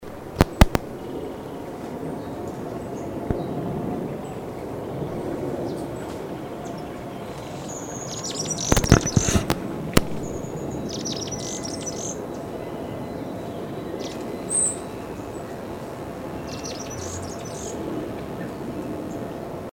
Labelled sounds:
Black Flowerpiercer (Diglossa humeralis)
- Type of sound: song
- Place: Humedal Conejera, Colombia
- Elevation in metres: 2700
- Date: 2013-11-17 07:30